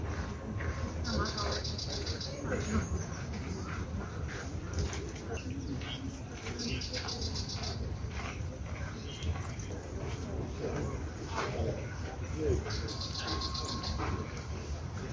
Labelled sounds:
Sardinian Warbler (Curruca melanocephala)
- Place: Barcelonès (near Barcelona), Barcelona, Catalunya, Spain
- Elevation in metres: 160
- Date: 2022-10-03 15:30